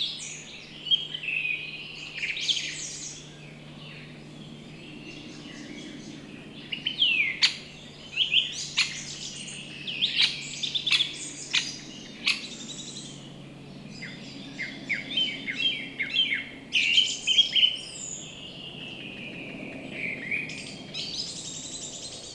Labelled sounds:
Icterine Warbler (Hippolais icterina)